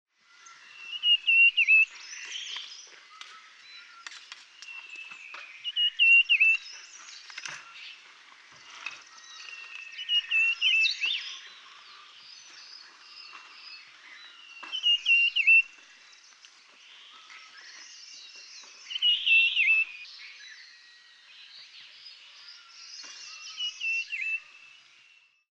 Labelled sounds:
Grey Sibia (Heterophasia gracilis)
- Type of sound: song
- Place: Shilong - Cherrapunjee rd, Meghalaya, India
- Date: 2018-03-27 06:00